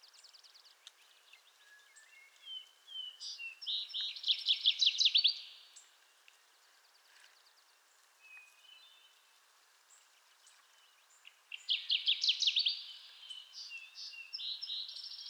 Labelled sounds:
Kirtland's Warbler (Setophaga kirtlandii)
- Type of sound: song